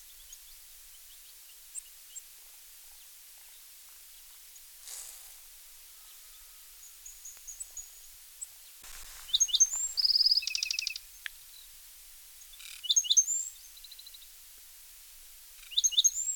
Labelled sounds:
Black-throated Sparrow (Amphispiza bilineata)
- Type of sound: song